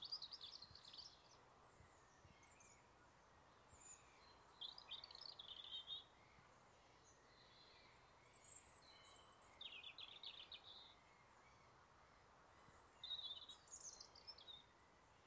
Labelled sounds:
European Robin (Erithacus rubecula)